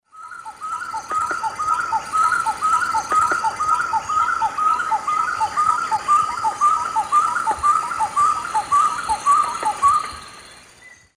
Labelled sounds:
Rufous-fronted Wood Quail (Odontophorus erythrops)
- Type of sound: song
- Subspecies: erythrops
- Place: El Oro: upper Buenaventura reserve, Ecuador
- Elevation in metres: 900
- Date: 1997-11-17